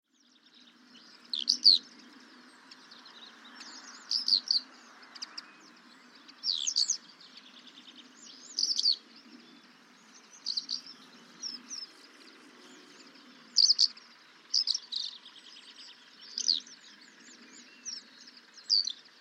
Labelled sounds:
Eurasian Skylark (Alauda arvensis)
- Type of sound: alarm call, call
- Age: adult
- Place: Embalse da Fervenza, Brandomil, Zas, Galicia, Spain
- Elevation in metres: 280
- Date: 2023-06-04 13:30
- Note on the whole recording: Calling from the ground meanwhile walking around the rushes. Probably near to the nest